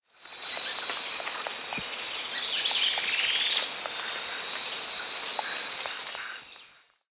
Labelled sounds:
Spot-throated Woodcreeper (Certhiasomus stictolaemus)
- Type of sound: song
- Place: Roura, Montagne des Chevaux, French Guiana
- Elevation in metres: 110
- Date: 2020-04-14 11:00
- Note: Natural song of a bird seen in a mixed species flock foraging in the low strata